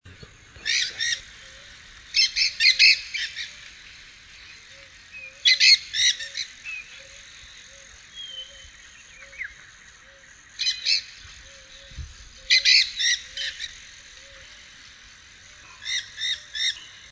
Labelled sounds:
Yellow-chevroned Parakeet (Brotogeris chiriri)
- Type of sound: call
- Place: Santa Cruz: 'Hotel Flora y Fauna', Buena Vista, Bolivia
- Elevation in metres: 380
- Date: 1998-10-07 16:00